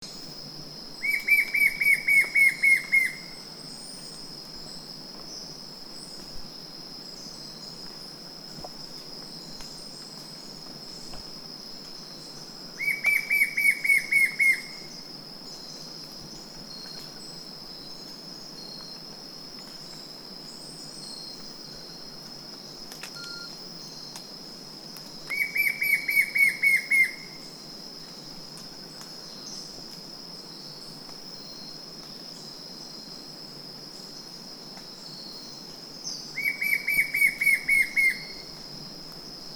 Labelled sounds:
White-shouldered Fire-eye (Pyriglena leucoptera)
- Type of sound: song
- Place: Santa Cruz Cabrália, Bahia, Brazil
- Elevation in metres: 130
- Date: 2014-06-01 06:30
- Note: FCF01023 - Fonoteca Casa da Floresta